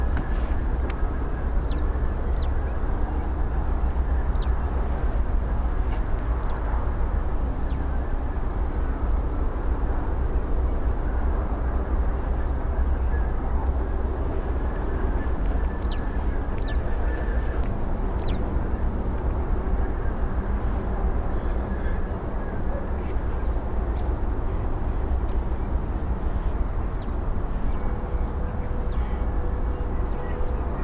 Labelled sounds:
Tawny Pipit (Anthus campestris)
- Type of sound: flight call
- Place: Chaudfontaine, Liège, Wallonie, Belgium
- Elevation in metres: 100
- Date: 2022-08-16 06:59